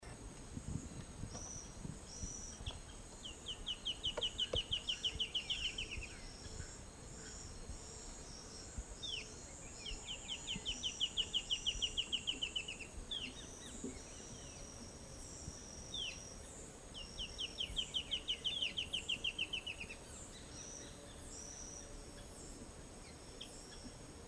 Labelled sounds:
Moustached Antwren (Myrmotherula ignota)
- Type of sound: call, song
- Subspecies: ignota
- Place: 30km SE San Lorenzo, Esmeraldas, Ecuador
- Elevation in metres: 120
- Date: 1997-07-26 09:50
- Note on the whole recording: Pair duet from birds about 7-10m up along secondary forest edge. Response to playback (of themselves). Both members of this pair were collected (MECN)